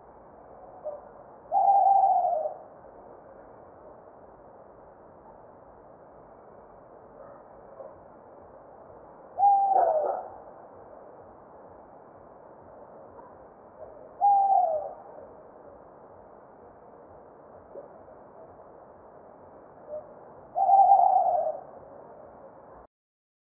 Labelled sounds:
Tawny Owl (Strix aluco)
- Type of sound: song